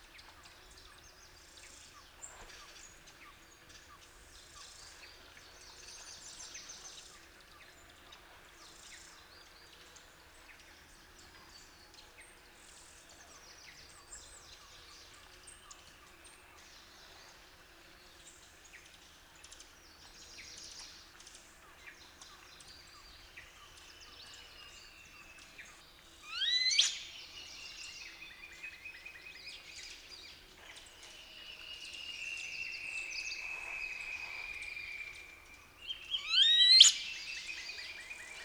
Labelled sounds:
Strong-billed Woodcreeper (Xiphocolaptes promeropirhynchus)